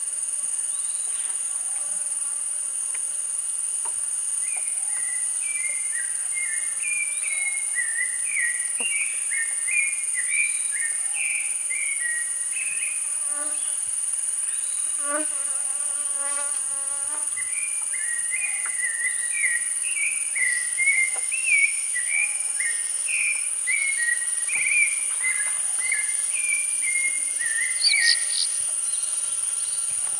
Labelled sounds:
Hauxwell's Thrush (Turdus hauxwelli)
- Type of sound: song